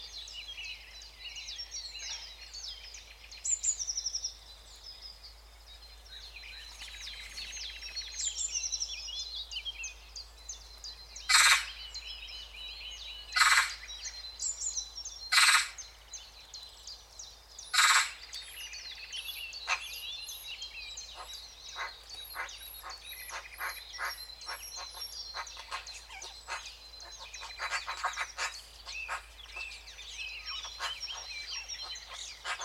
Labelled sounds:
Common Chiffchaff (Phylloscopus collybita)
- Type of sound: dawn song
- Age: adult
- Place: Panczarewo (near Kokalyane), Sofia, Sofia City Province, Bulgaria
- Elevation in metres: 700
- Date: 2021-05-04 05:00
- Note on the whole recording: Recording made with a Zoom H4n Pro recorder & EM272 omni-directional mics. High-pass filter & normalisation of peak amplitude at -3dB